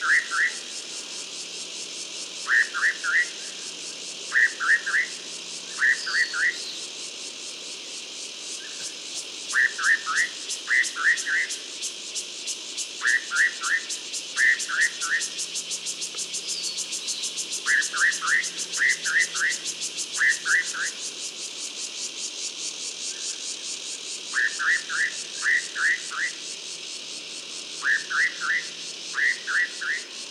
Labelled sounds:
Taiwan Scimitar Babbler (Pomatorhinus musicus)
- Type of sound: call